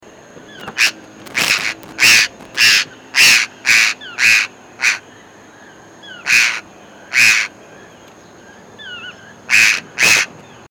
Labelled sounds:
White-throated Magpie-Jay (Calocitta formosa)
- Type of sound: call
- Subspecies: pompata
- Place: Las Heliconias Lodge, Volcan Tenorio, Alajuela, Costa Rica
- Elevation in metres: 550
- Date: 2019-07-17 07:00